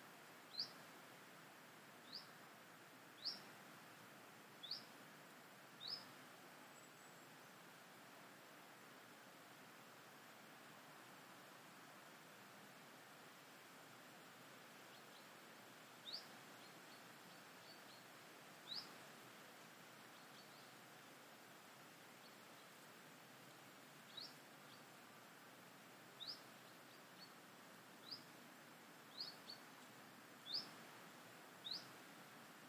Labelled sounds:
Common Chiffchaff (Phylloscopus collybita)